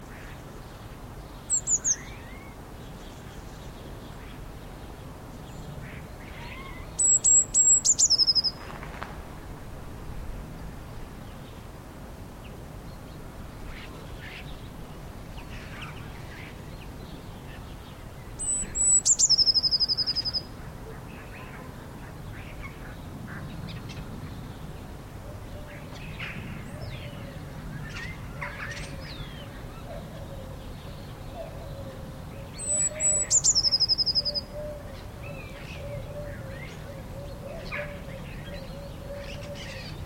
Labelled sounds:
Eurasian Blue Tit (Cyanistes caeruleus)
- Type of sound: call
- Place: Driel, Overbetuwe, Gelderland, Netherlands
- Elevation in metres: 10
- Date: 2016-11-26 07:30